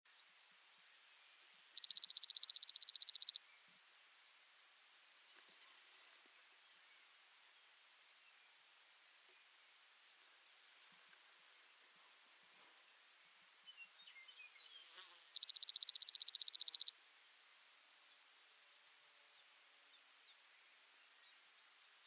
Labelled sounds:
Brewer's Sparrow (Spizella breweri)
- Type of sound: song
- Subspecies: breweri
- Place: Grasslands National Park of Canada (near Val Marie), Division No. 4, Saskatchewan, Canada
- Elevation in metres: 800
- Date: 2014-06-07 08:57
- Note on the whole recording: interval altered at 1:46 4th recording of this individual; variant song type (short and simple) from what I know